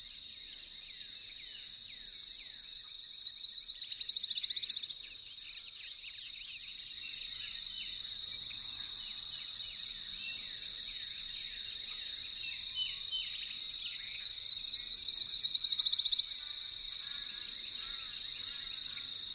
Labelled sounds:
Field Sparrow (Spizella pusilla)
- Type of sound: song
- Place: Sewanee, Franklin County, Tennessee, United States
- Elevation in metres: 580
- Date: 2007-06-05 05:49